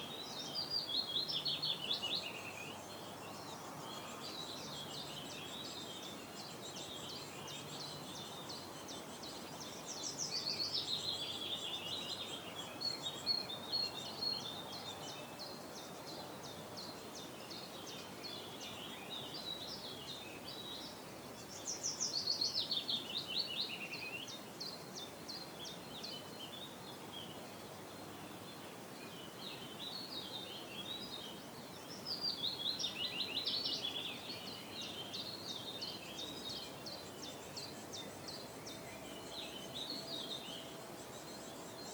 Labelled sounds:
Willow Warbler (Phylloscopus trochilus)
- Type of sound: song